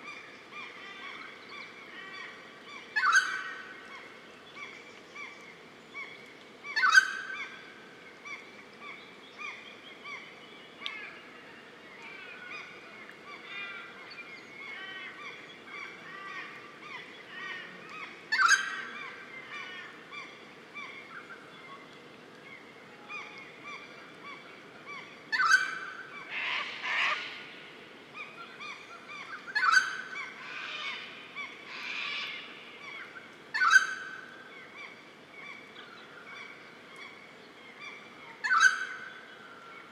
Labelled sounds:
Noisy Friarbird (Philemon corniculatus)